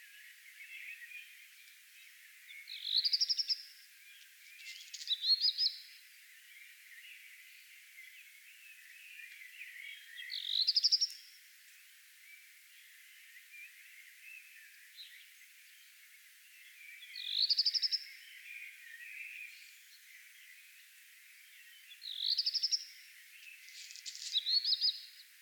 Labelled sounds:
Black Redstart (Phoenicurus ochruros)
- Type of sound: song